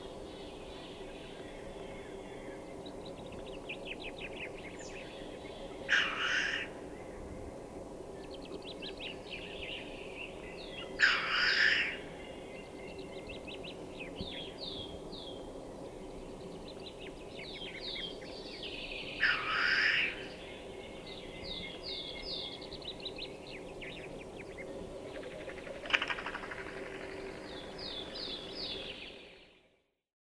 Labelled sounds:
Black Grouse (Lyrurus tetrix)